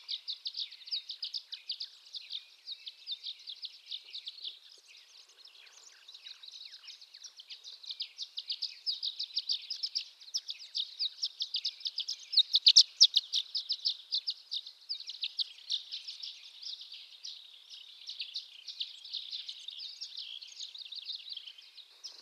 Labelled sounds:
Violet-green Swallow (Tachycineta thalassina)
- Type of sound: dawn song